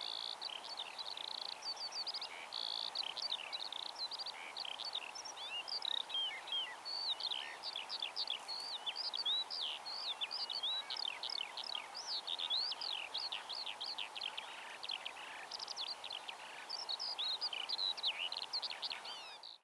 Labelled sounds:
Eurasian Skylark (Alauda arvensis)
- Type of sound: song